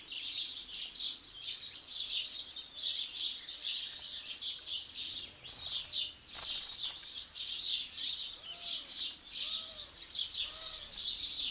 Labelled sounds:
House Sparrow (Passer domesticus)